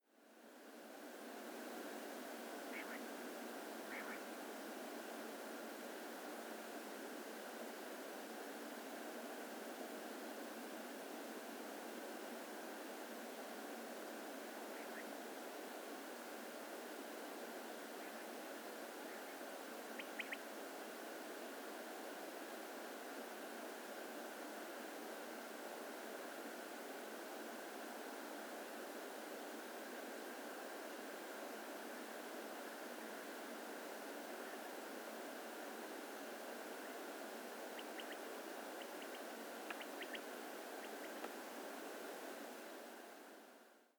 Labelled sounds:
Common Quail (Coturnix coturnix)
- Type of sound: flight call, nocturnal flight call
- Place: Tychy Hetmańska (near Tychy), Tychy, śląskie, Poland
- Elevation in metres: 260
- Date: 2020-05-29 01:01